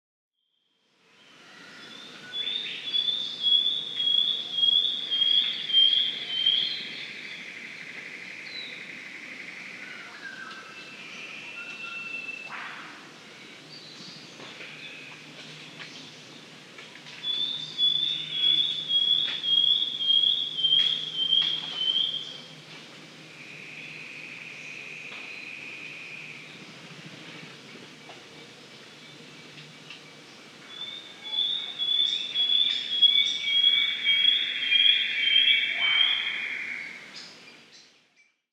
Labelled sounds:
Shining Bronze Cuckoo (Chrysococcyx lucidus)
- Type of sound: song
- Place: Wooroonooran, Tablelands Regional, Queensland, Australia
- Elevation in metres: 750
- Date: 2018-08-25 16:30